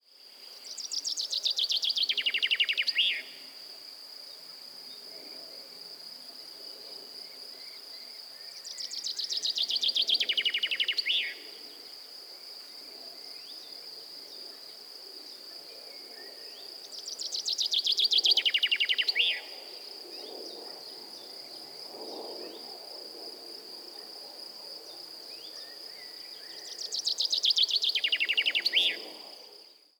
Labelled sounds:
Common Chaffinch (Fringilla coelebs)
- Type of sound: song
- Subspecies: coelebs
- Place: Les Bessons, Lozère, Languedoc-Roussillon Midi-Pyrénées, France
- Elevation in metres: 1200
- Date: 2016-06-05 15:35